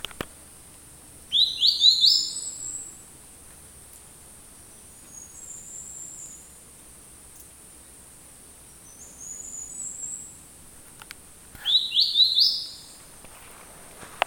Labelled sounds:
Grey-headed Canary-flycatcher (Culicicapa ceylonensis)
- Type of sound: song
- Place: Gunung Welirang Java, Indonesia
- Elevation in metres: 2500
- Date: 2018-10-16 11:30